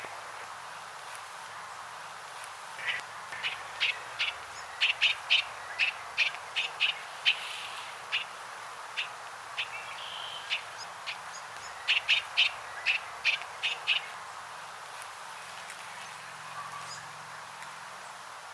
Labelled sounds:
Bewick's Wren (Thryomanes bewickii)
- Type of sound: call
- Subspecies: calophonus
- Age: adult
- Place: Swan Lake, Victoria, Vancouver Island, BC, Canada
- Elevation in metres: 10
- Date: 2022-03-05 17:00
- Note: Single individual moving in dense bushes on southern side of Swan Lake sanctuary